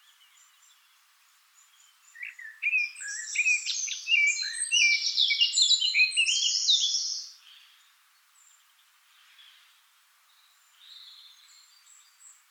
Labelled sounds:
Eurasian Blackcap (Sylvia atricapilla)